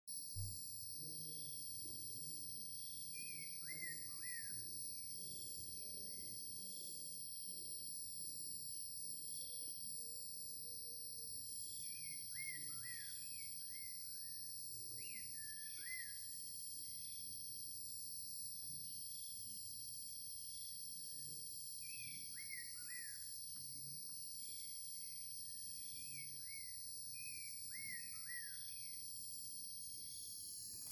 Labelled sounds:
Abbott's Babbler (Malacocincla abbotti)
- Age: adult
- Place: Dikal, Behali reserved forest, Assam, India
- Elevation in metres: 130
- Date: 2020-09-16 05:41